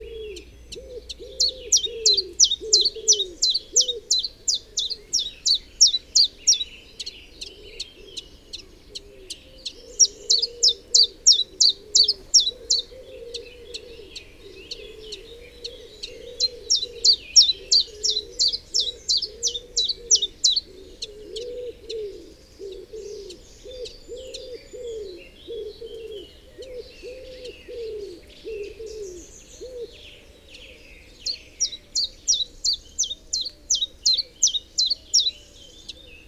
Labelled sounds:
Common Chiffchaff (Phylloscopus collybita)
- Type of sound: song
- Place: Ryedale District (near Helperthorpe), North Yorkshire, England, United Kingdom
- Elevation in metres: 80
- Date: 2016-06-08 04:59